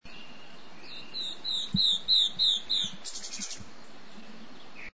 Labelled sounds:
Star-throated Antwren (Rhopias gularis)
- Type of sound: song
- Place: Ubatuba, Corcovado, Brazil